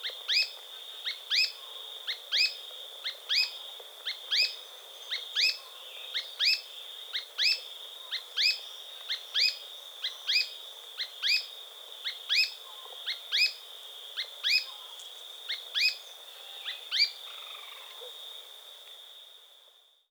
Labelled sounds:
Azara's Spinetail (Synallaxis azarae)
- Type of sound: song
- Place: Ridge N of Pucapamba, Provincia de Zamora Chinchipe, Ecuador
- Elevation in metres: 1100
- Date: 2023-02-10 12:00